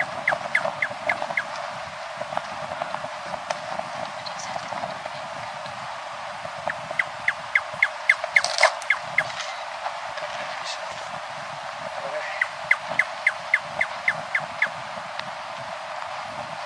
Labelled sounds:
Sandy Gallito (Teledromas fuscus)
- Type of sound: song